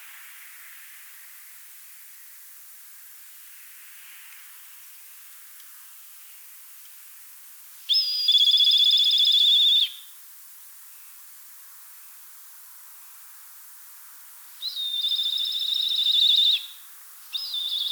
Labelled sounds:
Black Kite (Milvus migrans)